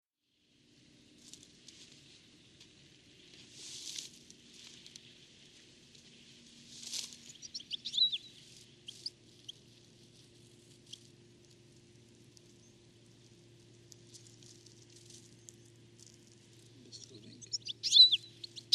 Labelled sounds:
European Goldfinch (Carduelis carduelis)
- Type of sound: call
- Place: Voorhaven Zeebrugge, West-Vlaanderen, Belgium
- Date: 2007-10-07 12:00
- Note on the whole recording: A few birds on thistles